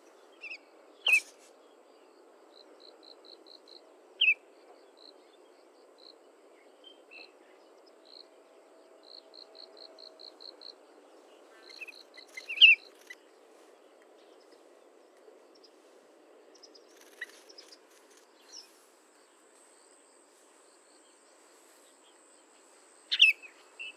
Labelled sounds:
Sooty-headed Bulbul (Pycnonotus aurigaster)
- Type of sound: call